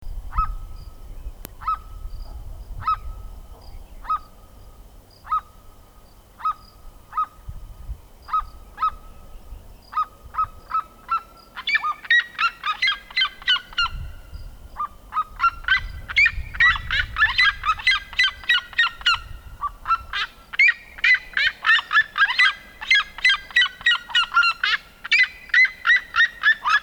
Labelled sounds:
Red-legged Seriema (Cariama cristata)
- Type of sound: call, song
- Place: Catalão, State of Goiás, Brazil
- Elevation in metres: 900
- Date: 2018-08-26 10:00